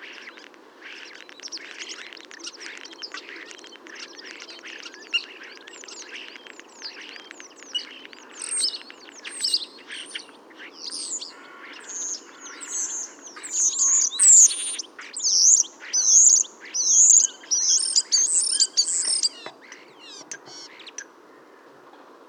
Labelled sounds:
Common Starling (Sturnus vulgaris)
- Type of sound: song